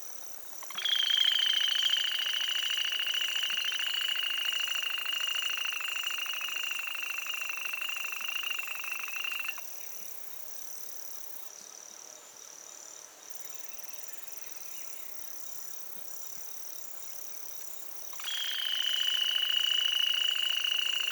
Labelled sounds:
Russet-crowned Crake (Rufirallus viridis)
- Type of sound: song